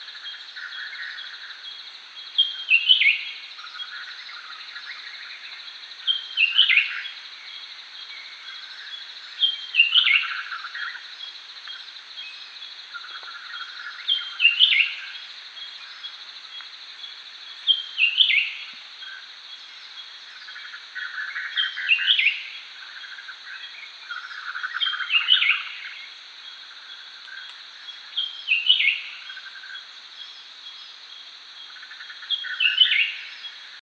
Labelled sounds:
Kretschmer's Longbill (Macrosphenus kretschmeri)
- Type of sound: song